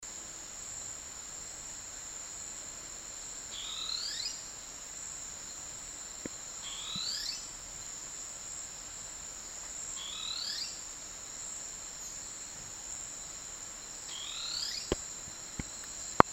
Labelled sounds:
Spot-breasted Wren (Pheugopedius maculipectus)
- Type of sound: call
- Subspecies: petersi
- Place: Río Santiago Nature Resort, Masica, Atlántida, Honduras
- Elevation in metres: 160
- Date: 2015-10-21 09:00